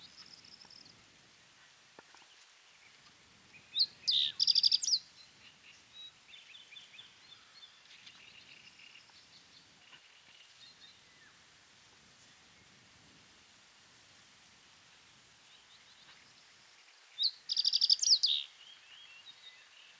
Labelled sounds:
Common Reed Bunting (Emberiza schoeniclus)
- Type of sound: song
- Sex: male
- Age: adult
- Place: Riewend, way to Ringwall, Germany
- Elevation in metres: 30
- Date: 2023-05-24 15:24